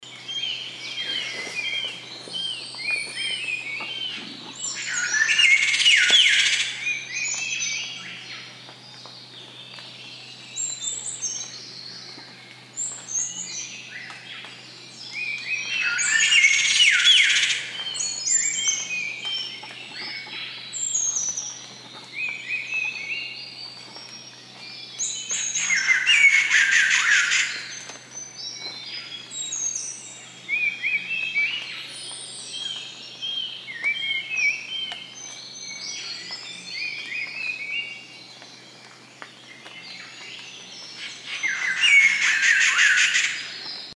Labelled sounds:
Malia (Malia grata)
- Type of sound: song
- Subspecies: stresemanni
- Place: Sulawesi, Lore Lindu, Danau Tambing, Indonesia
- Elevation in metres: 1700
- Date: 2014-10-03 05:48
- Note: I don't really know if this is technically a song, or just calls. This type of vocalisation is the normal one heard, made when they are foraging in small, dispersed groups